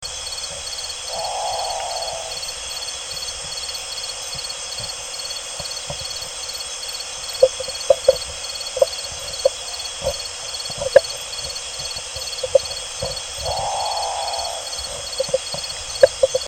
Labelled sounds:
Great Potoo (Nyctibius grandis)
- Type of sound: song
- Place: Purus River, Boca do Acre, State of Amazonas, Brazil
- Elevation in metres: 150
- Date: 2017-06-26 04:00